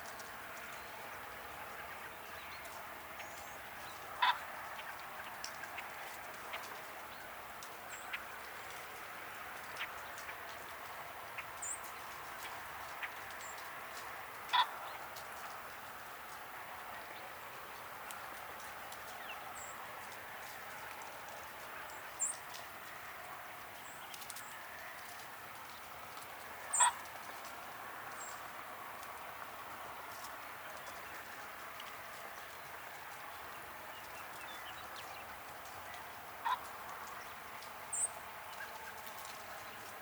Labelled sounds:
Common Pheasant (Phasianus colchicus)
- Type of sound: call